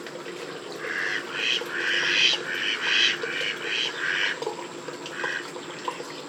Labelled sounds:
Mallard (Anas platyrhynchos)
- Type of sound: call
- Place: Jiji Township, Taiwan
- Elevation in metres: 260
- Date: 2020-10-23 08:00